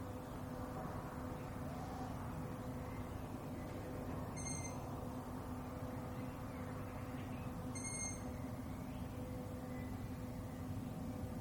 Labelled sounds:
Long-eared Owl (Asio otus)
- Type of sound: begging call, call
- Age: adult, nestling
- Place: Region Hannover (near Uetze), Niedersachsen, Germany
- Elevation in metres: 60
- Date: 2021-06-27 21:45
- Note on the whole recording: Tascam DR-05X – recording not modified. Recorded in the village "Dollbergen" right at the Kindergarten. People how live next to the site were also on the street and we were watching adult and juvenile owls together